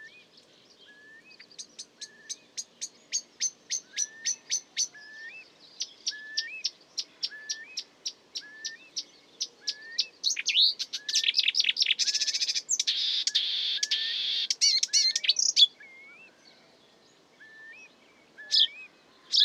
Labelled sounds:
Marsh Warbler (Acrocephalus palustris)
- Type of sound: song